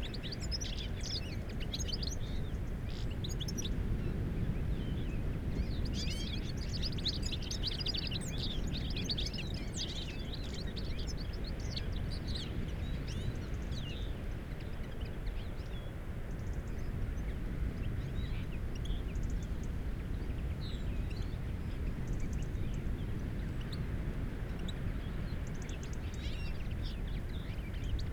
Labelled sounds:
European Goldfinch (Carduelis carduelis)